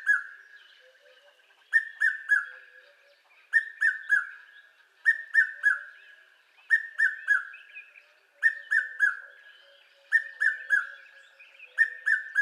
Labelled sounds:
Red-chested Cuckoo (Cuculus solitarius)
- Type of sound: song